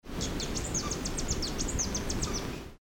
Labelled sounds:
Tyrian Metaltail (Metallura tyrianthina)
- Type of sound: call
- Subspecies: quitensis
- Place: Imbabura: 10 km NW Cuellaje, Cord. de Toisan, Ecuador
- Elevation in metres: 3200
- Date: 1991-09-16 6:20